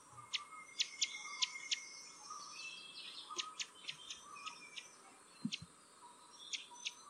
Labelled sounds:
Rufous-winged Fulvetta (Schoeniparus castaneceps)
- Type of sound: call
- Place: Doi Inthanon National Park, Chiang Mai, Thailand
- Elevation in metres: 1600
- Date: 2015-02-23 10:00